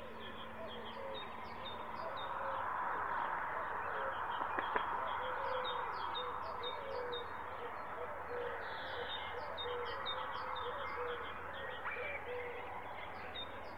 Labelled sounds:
Common Wood Pigeon (Columba palumbus)
- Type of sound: song